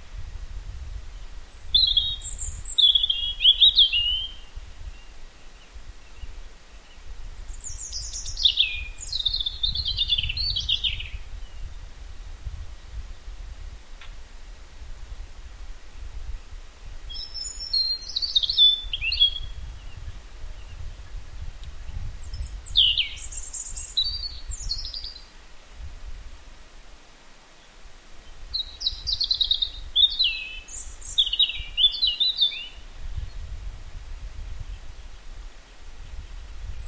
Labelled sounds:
European Robin (Erithacus rubecula)
- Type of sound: Song